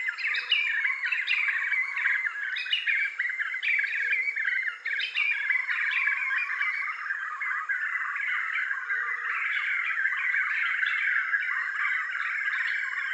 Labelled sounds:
Black-fronted Nunbird (Monasa nigrifrons)